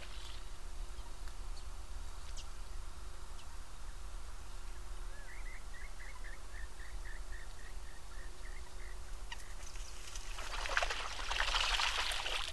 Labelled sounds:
Common Moorhen (Gallinula chloropus)
- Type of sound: call